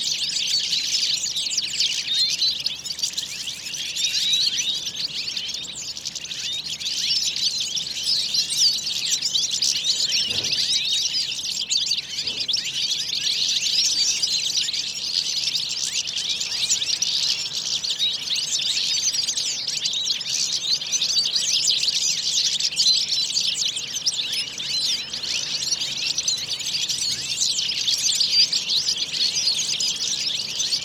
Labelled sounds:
European Goldfinch (Carduelis carduelis)
- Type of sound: song